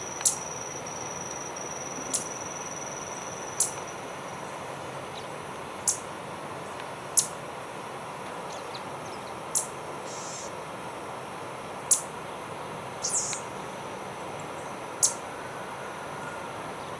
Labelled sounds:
Crimson-breasted Finch (Rhodospingus cruentus)
- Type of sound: call
- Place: Ayampe River Delta, Manabí, Ecuador
- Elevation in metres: 0
- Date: 2021-12-18 07:30